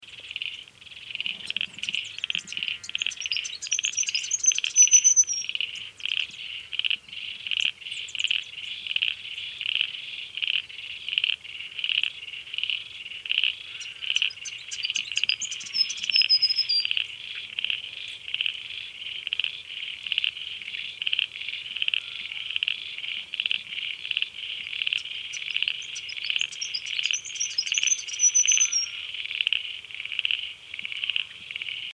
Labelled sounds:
Grey Fantail (Rhipidura albiscapa)
- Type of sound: song
- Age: adult
- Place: Wesley Vale, Latrobe Council, Tasmania, Australia
- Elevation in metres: 0
- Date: 2019-10-23 08:30